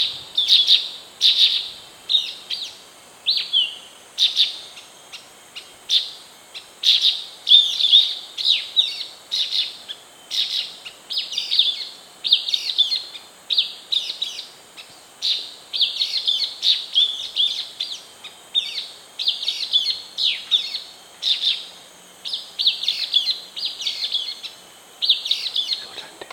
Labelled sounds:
Sultan Tit (Melanochlora sultanea)
- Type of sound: call
- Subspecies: flavocristata
- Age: adult
- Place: Kledang Saiong Forest Eco Park (near Ipoh), Perak, Malaysia
- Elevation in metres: 110
- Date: 2022-07-07 11:10
- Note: A pair of Sultan Tits as part of mixed foraging party (bird wave)